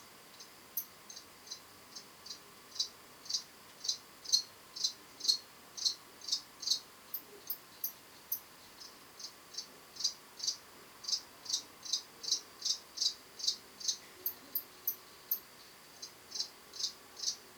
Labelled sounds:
Two-spotted Cricket (Gryllus bimaculatus)
- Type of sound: calling song
- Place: Urbanização Mato Santo Espírito, Tavira, Faro, Portugal
- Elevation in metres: 30
- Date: 2020-09-20 01:09